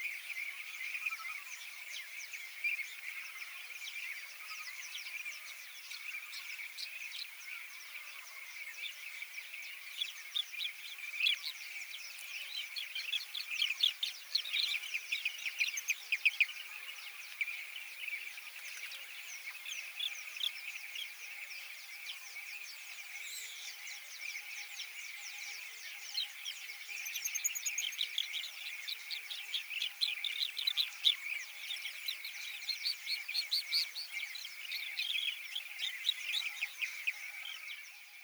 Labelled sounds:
Horus Swift (Apus horus)
- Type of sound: call